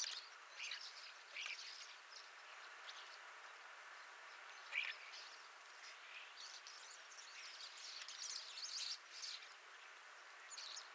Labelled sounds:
Common Starling (Sturnus vulgaris)